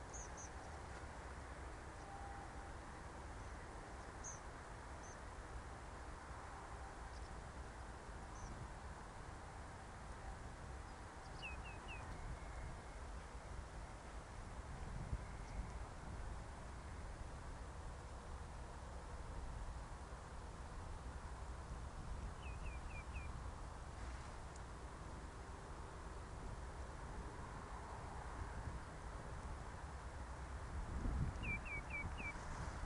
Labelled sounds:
Common Greenshank (Tringa nebularia)
- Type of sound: flight call